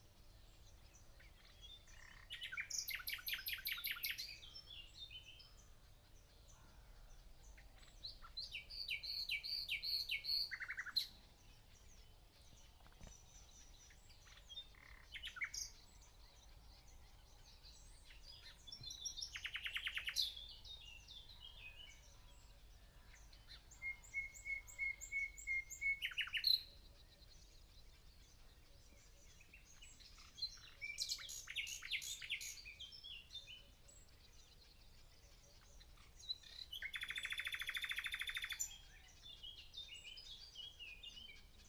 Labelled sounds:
Common Nightingale (Luscinia megarhynchos)
- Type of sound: song